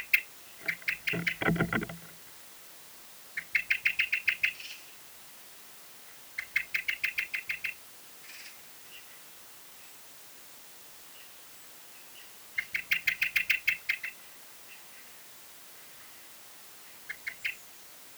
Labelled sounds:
Common Blackbird (Turdus merula)